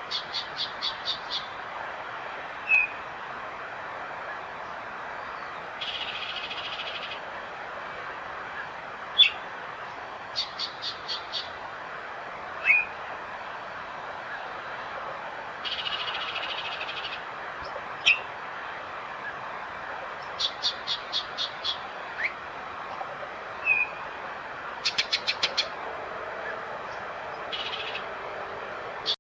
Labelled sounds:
Yellow-breasted Chat (Icteria virens)